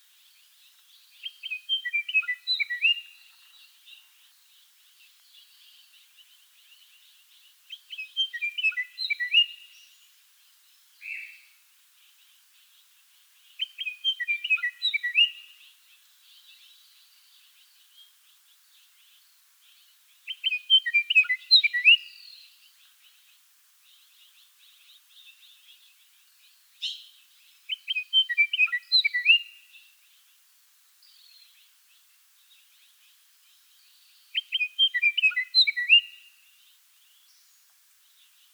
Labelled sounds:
Scott's Oriole (Icterus parisorum)
- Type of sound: song